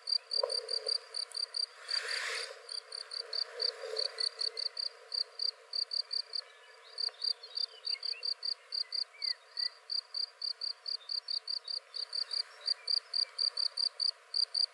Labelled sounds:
Field Cricket (Gryllus campestris)
- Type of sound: song